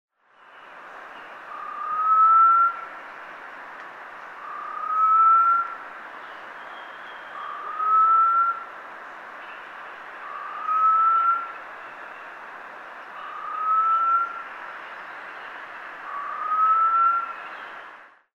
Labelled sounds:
Chestnut-breasted Partridge (Arborophila mandellii)
- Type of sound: song
- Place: Eagle Nest, Lama camp area, Arrunachal Pradesh, India
- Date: 2018-03-29 18:30
- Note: ID based on comparison with other XC recordings